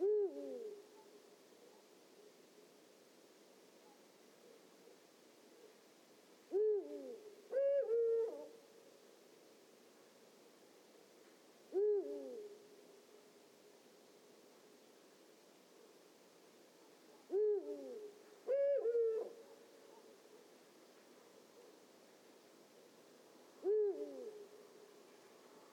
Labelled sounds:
Eurasian Eagle-Owl (Bubo bubo)
- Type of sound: song